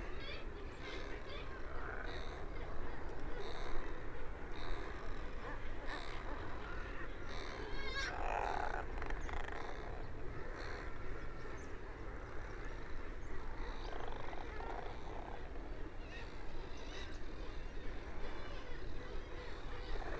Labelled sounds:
Razorbill (Alca torda)
- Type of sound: call